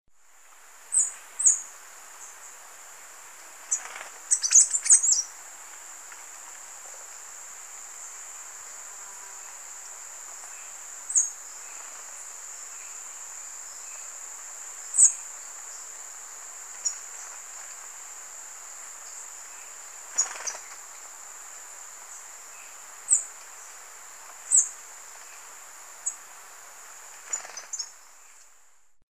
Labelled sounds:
Blue-capped Tanager (Sporathraupis cyanocephala)
- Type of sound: flight call
- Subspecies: cyanocephala
- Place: Pichincha: Tandayapa ridge 3 km SSW Tandayapa, Ecuador
- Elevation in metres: 1800
- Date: 1997-06-21